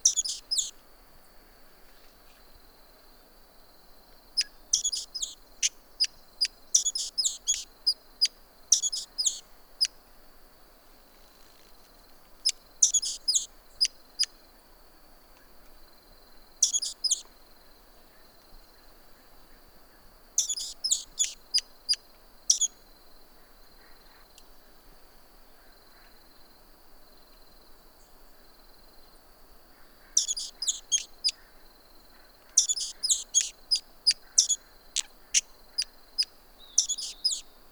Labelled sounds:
Golden-tailed Sapphire (Chrysuronia oenone)
- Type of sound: song